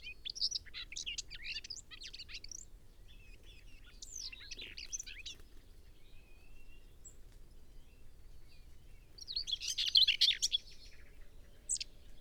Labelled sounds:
Common Whitethroat (Curruca communis)
- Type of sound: song